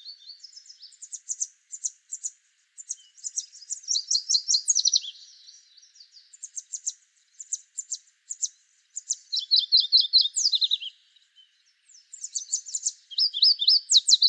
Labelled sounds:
American Yellow Warbler (Setophaga aestiva)